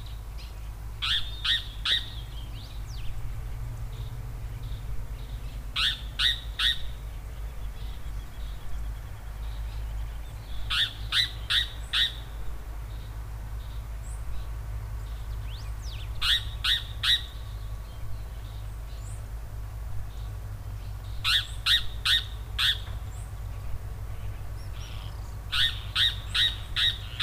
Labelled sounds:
Crested Gallito (Rhinocrypta lanceolata)
- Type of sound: alarm call